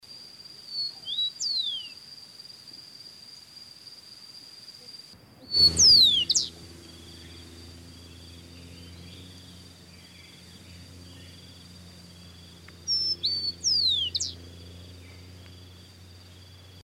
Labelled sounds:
Rufous-collared Sparrow (Zonotrichia capensis)
- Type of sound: song
- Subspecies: costaricensis
- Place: PM Ecuador Zamora-Chinchipe: Bellavista, Palanda-Zumba road
- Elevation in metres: 1350
- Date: 2001-02-14